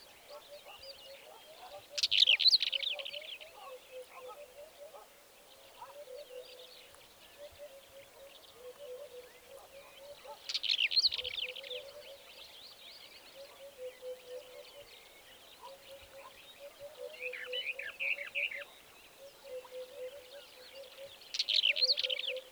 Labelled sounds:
Western Black-eared Wheatear (Oenanthe hispanica)
- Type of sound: song